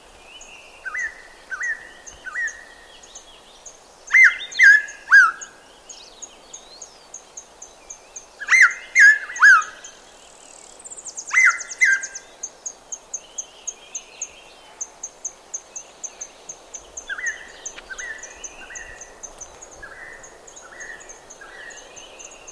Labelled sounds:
Giant Laughingthrush (Ianthocincla maxima)
- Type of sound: call
- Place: Balang Shan Pass, Sichuan, China
- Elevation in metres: 4500
- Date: 2015-06-06 10:00